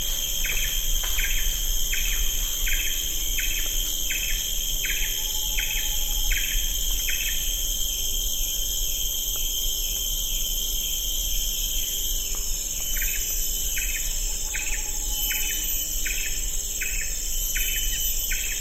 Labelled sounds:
Blue-eared Barbet (Psilopogon duvaucelii)
- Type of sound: call
- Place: Planted Forests Zone, Wildlife Buffer, Sarawak, Malaysia
- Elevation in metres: 55
- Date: 2011-03-20 16:00